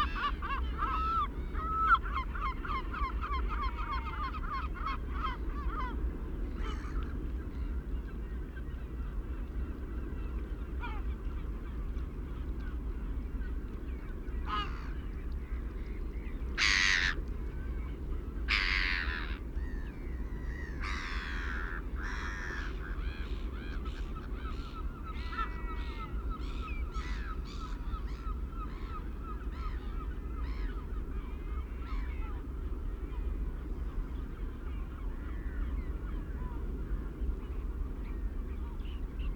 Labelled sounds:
Black-headed Gull (Chroicocephalus ridibundus)